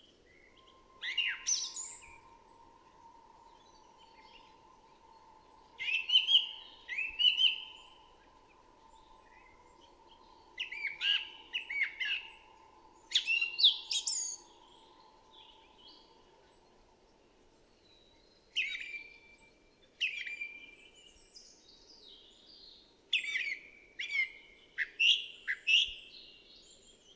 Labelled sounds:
Song Thrush (Turdus philomelos)
- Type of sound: song